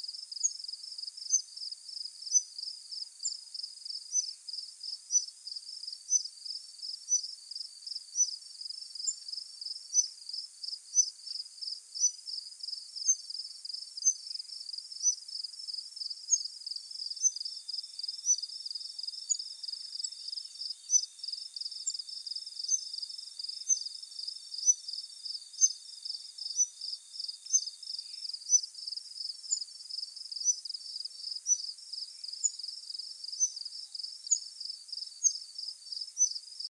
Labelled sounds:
Blue-throated Mountaingem (Lampornis clemenciae)
- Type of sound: song